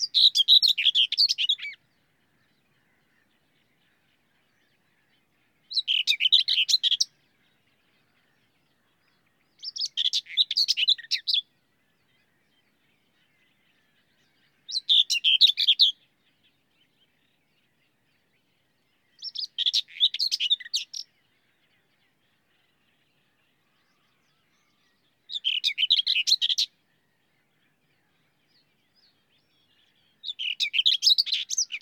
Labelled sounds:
Common Whitethroat (Curruca communis)
- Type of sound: song